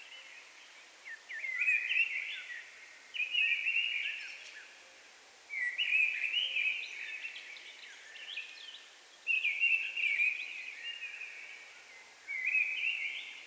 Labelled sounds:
Mistle Thrush (Turdus viscivorus)
- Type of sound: song